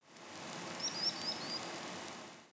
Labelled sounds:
Common Sandpiper (Actitis hypoleucos)
- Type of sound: nocturnal flight call
- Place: Cordes-sur-Ciel, Tarn, Occitanie, France
- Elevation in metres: 280
- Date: 2020-05-18 04:00